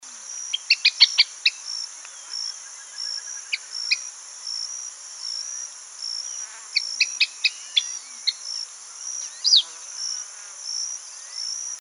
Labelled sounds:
Rufous-sided Crake (Laterallus melanophaius)
- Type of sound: call
- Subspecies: melanophaius
- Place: Reserva Ecológica de Guapiaçu, RJ, Brazil
- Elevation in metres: 30
- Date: 2005-04-07 16:30
- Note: Contact calls?